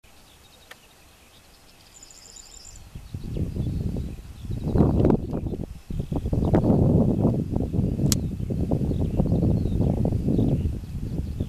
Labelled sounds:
Corn Bunting (Emberiza calandra)
- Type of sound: song
- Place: Gmina Zapolice (near Jelno), Zduńska Wola County, Łódź Voivodeship, Poland
- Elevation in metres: 180
- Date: 2014-05-04 10:00